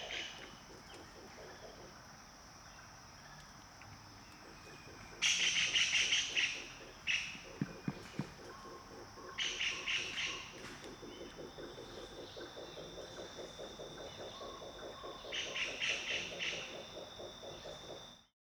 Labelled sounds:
White-throated Kingfisher (Halcyon smyrnensis)
- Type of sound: call